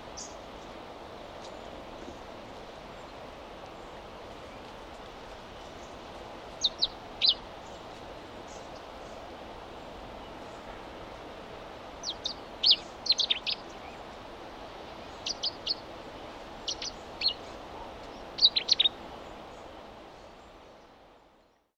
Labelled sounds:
Cetti's Warbler (Cettia cetti)